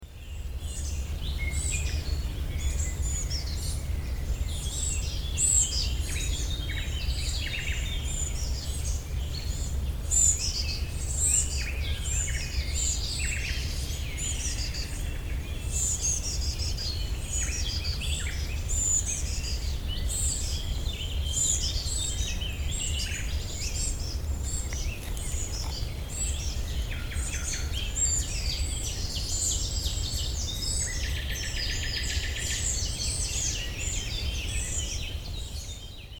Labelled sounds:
Willow Tit (Poecile montanus)
- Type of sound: call
- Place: France Marais de Lavours, Ain, France
- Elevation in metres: 240
- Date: 2012-05-23 10:00